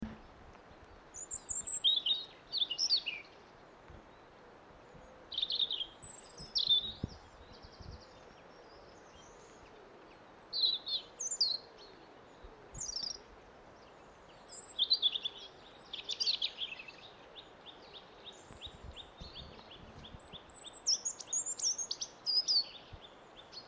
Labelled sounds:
European Robin (Erithacus rubecula)
- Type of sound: song
- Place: Sierra de Béjar (near Candelario), Salamanca, Castilla y León, Spain
- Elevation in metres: 1250
- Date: 2022-02-24 11:30